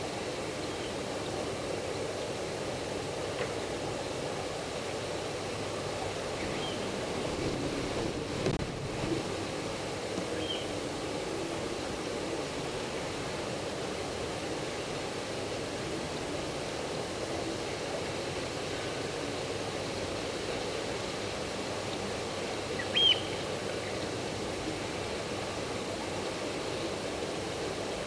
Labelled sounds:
Eurasian Oystercatcher (Haematopus ostralegus)
- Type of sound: call, flight call, nocturnal flight call
- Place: Great Britain (near Meppershall), Central Bedfordshire, England, United Kingdom
- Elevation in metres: 70
- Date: 2020-04-19 23:04